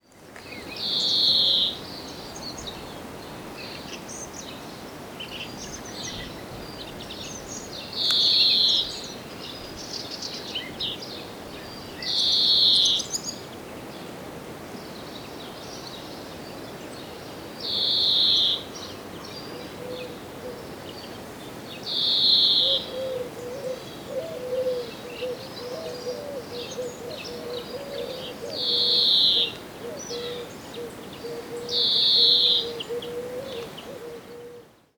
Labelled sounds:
European Greenfinch (Chloris chloris)
- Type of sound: song
- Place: Luz de Tavira, Tavira, Faro, Portugal
- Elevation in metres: 0
- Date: 2022-02-24 10:52